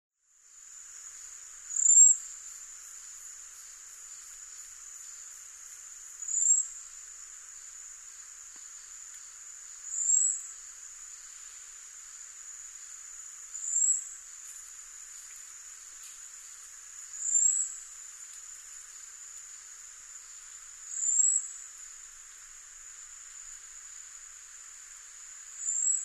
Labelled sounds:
Grey Ground Thrush (Geokichla princei)
- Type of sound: call
- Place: Semuliki National Park, Bundibugyo, Western Region, Uganda
- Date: 2022-06-21 14:00